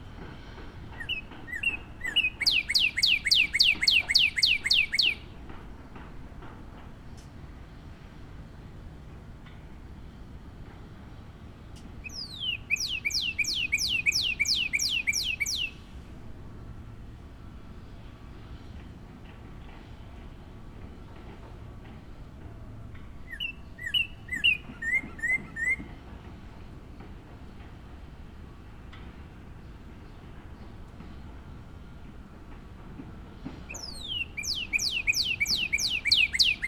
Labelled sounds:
Northern Cardinal (Cardinalis cardinalis)
- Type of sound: song